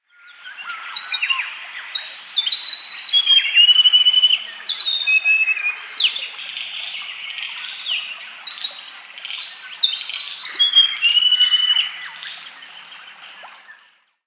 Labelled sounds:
White-throated Gerygone (Gerygone olivacea)
- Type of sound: song
- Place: Dunn's Swamp, Wollemi National Park, New South Wales, Australia
- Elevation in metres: 650
- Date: 2016-10-24 07:30